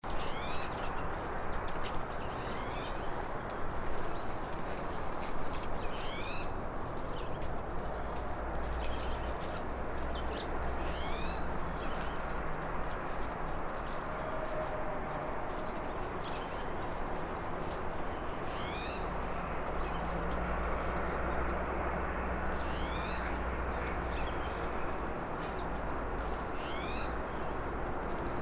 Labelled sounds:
Sooty Fox Sparrow (Passerella unalaschcensis)
- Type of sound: call
- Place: Swan Lake, Victoria, Vancouver Island, BC, Canada
- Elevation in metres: 30
- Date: 2012-11-16 08:00
- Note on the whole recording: FOSP close contact calls while foraging Recorded on a Marantz PMD661 recorder using a Sennheiser ME66 microphone